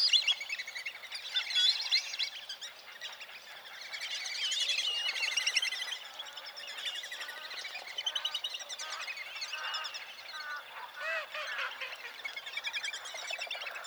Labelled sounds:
Black-bellied Whistling Duck (Dendrocygna autumnalis)
- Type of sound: call